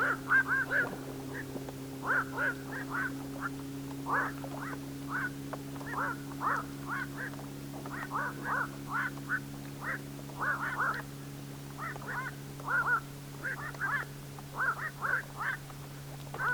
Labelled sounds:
Black-crowned Night Heron (Nycticorax nycticorax)
- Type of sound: nocturnal flight call